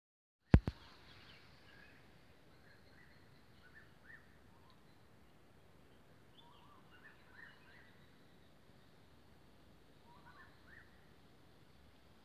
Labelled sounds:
Elegant Pitta (Pitta elegans)
- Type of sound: call, song
- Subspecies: elegans
- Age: adult
- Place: Semau, Kupang, Nusa Tenggara Timur, Indonesia
- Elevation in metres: 20
- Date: 2019-01-09 09:30